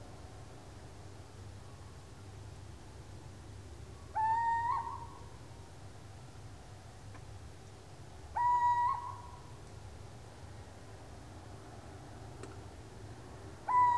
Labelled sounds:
Little Owl (Athene noctua)
- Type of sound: call, song
- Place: Arrondissement de la Rochelle (near Saint-Xandre), Charente-Maritime, Nouvelle-Aquitaine, France
- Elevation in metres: 20
- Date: 2023-12-15 5:25